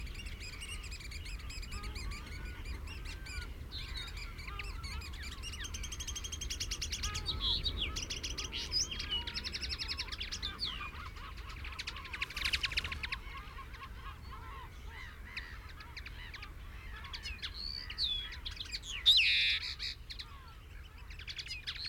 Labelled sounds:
Common Linnet (Linaria cannabina)
- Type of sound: call, flight call, song
- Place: Suffolk Coastal District, Suffolk, England, United Kingdom
- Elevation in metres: 0
- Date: 2004-04-29 08:47